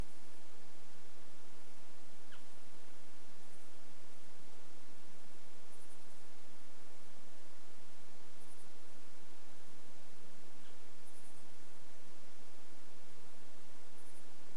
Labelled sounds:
Boreal Owl (Aegolius funereus)
- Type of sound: alarm call
- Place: Alexanderschanze, Ortenaukreis (near Bad Peterstal-Griesbach), Freiburg, Baden-Württemberg, Germany
- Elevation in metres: 950
- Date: 2019-08-13 22:00